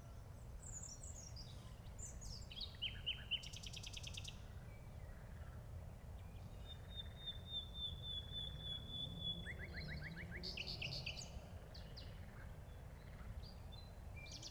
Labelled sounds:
Common Nightingale (Luscinia megarhynchos)
- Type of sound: song